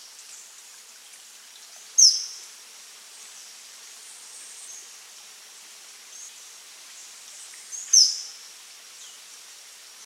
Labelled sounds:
Red-headed Manakin (Ceratopipra rubrocapilla)
- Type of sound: call